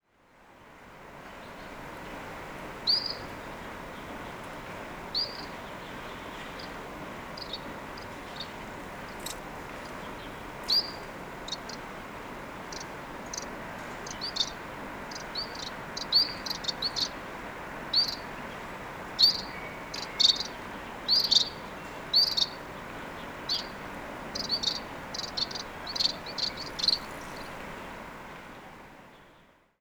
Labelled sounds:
White-rumped Munia (Lonchura striata)
- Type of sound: call, flight call
- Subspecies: swinhoei
- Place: Tianlin Community, Shanghai, China
- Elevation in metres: 10
- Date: 2023-01-23 09:46